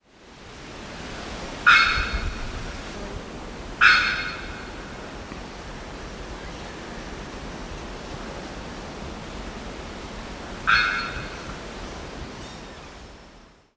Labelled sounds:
Bearded Bellbird (Procnias averano)
- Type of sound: song
- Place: La Escalera, Bolívar, Venezuela
- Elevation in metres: 1400
- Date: 2015-02-08 12:00